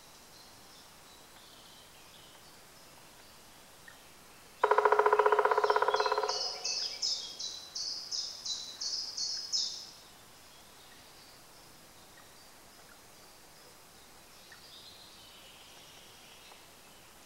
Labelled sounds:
Black Woodpecker (Dryocopus martius)